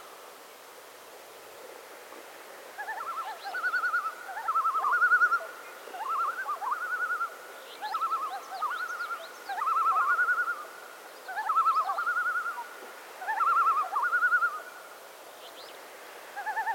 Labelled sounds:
Common Loon (Gavia immer)
- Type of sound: call